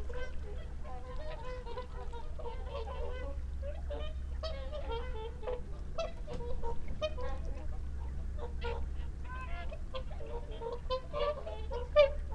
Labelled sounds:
Whooper Swan (Cygnus cygnus)